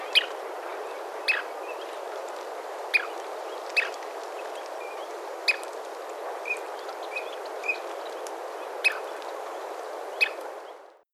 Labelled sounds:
Kentish Plover (Charadrius alexandrinus)
- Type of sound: call
- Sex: male
- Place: S´Albufera, Mallorca, Spain
- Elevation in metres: 0
- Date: 2017-03-13 17:15